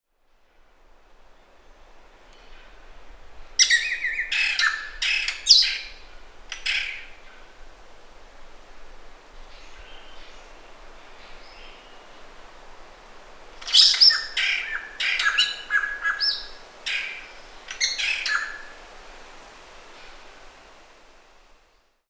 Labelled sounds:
Tooth-billed Bowerbird (Scenopoeetes dentirostris)
- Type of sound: song
- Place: Mt. Lewis, Julatten, Queensland, Australia
- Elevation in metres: 1000
- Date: 2012-09-22 07:00